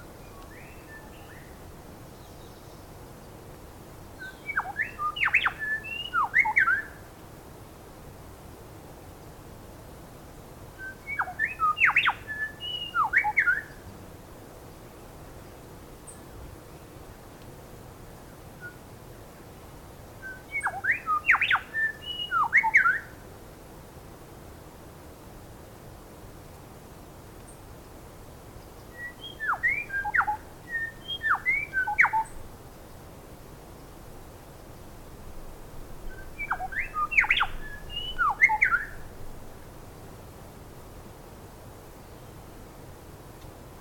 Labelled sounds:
Whiskered Wren (Pheugopedius mystacalis)